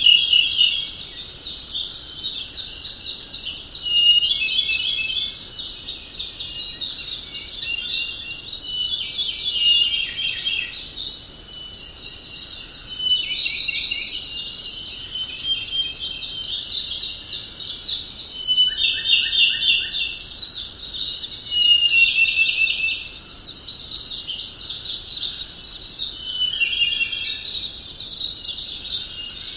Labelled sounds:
Ryukyu Robin (Larvivora komadori)